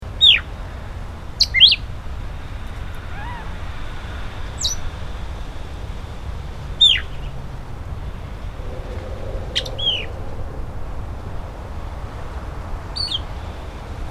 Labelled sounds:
Blue Mockingbird (Melanotis caerulescens)
- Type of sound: song with mimicry
- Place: Mx, Oaxaca Monte Albán, Mexico
- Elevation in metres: 1800
- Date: 2010-10-29